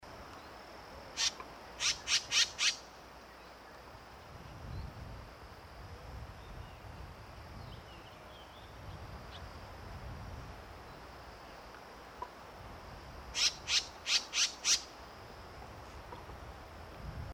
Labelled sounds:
Great Woodswallow (Artamus maximus)
- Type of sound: flight call
- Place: "Ambua Lodge" area, Southern Highlands Province, Papua New Guinea
- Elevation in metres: 2080
- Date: 1999-08-06 12:00